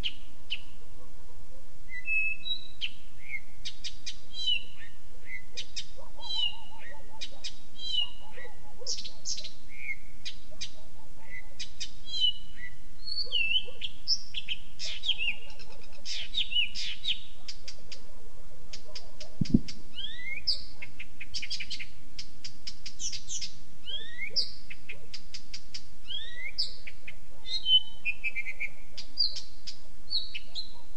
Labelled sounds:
Blyth's Reed Warbler (Acrocephalus dumetorum)
- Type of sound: song